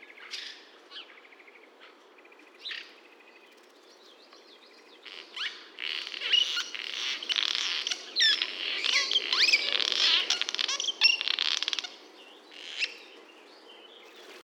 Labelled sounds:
American Cliff Swallow (Petrochelidon pyrrhonota)